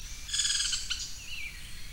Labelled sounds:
Sepia-capped Flycatcher (Leptopogon amaurocephalus)